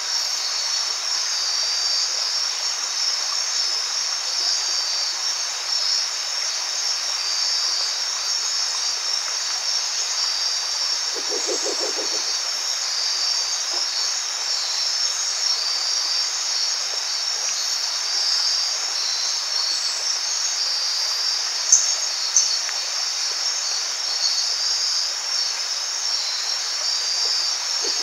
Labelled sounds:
Spectacled Owl (Pulsatrix perspicillata)
- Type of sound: song